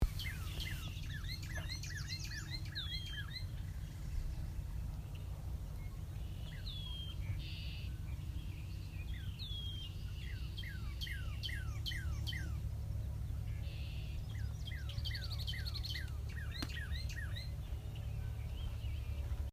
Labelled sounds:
Northern Cardinal (Cardinalis cardinalis)
- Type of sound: song
- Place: Occoquan Bay NWR, Prince William County, Virginia, United States
- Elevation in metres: 0
- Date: 2016-06-04 12:30